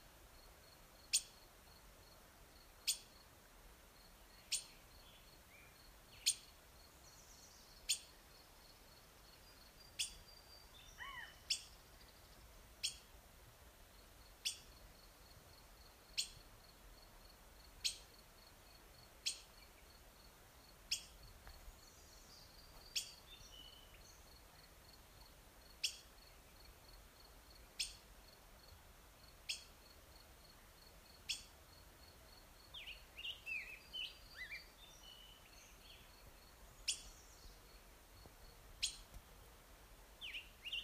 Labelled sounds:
Black-headed Grosbeak (Pheucticus melanocephalus)